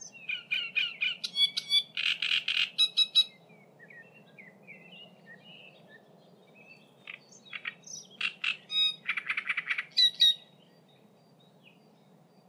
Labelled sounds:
Great Reed Warbler (Acrocephalus arundinaceus)
- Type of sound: song